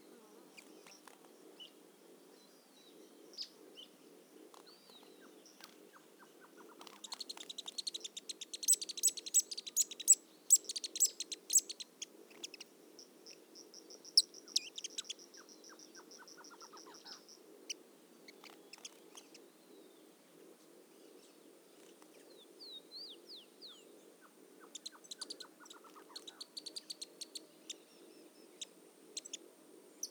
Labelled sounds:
White-crested Tyrannulet (Serpophaga subcristata)
- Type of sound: song